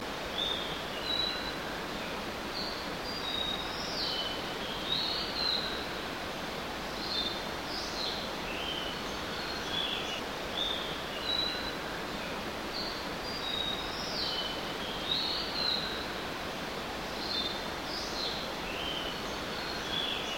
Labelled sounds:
Spot-throat (Modulatrix stictigula)
- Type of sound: song
- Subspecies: pressa
- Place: Kimhandu Hill, Uluguru South F.R, Morogoro Region, Tanzania
- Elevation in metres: 1710
- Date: 1993-10-08 06:10
- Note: Song, typical. A short song burst, repeated twice. Background species: very weak, often the genus Trochocercus is use then the species name changes to albonotatus